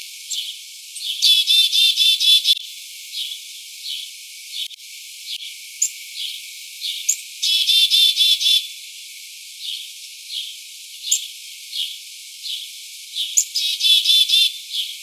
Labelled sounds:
Black-capped Chickadee (Poecile atricapillus)
- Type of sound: call
- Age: adult
- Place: Myrtle Point, Coos County, Oregon, United States
- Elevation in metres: 30
- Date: 2021-04-22 18:40
- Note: Recorded with Samsung S20 using Rec Forge II app and ySky Wireless Lavalier Microphone. Cropped, amplified and background sounds filtered using Raven Lite